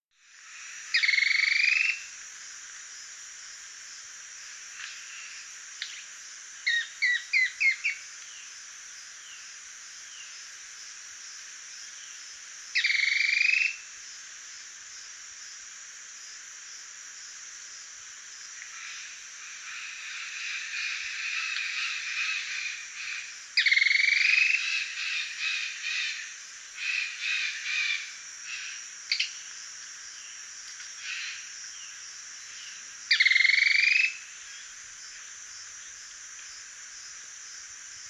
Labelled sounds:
Johannes's Tody-Tyrant (Hemitriccus iohannis)